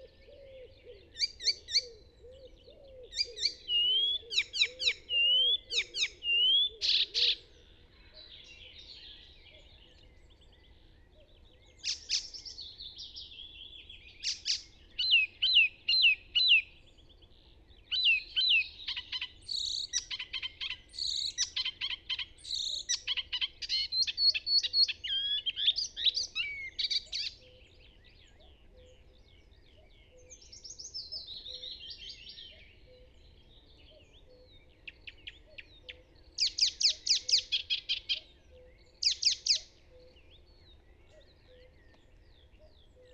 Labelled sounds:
Icterine Warbler (Hippolais icterina)